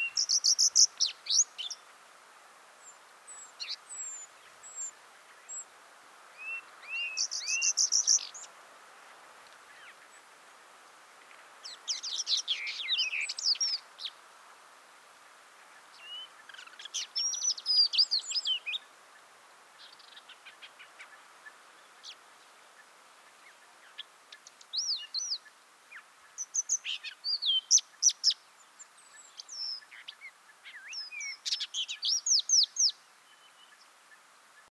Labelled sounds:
Sabota Lark (Calendulauda sabota)
- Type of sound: song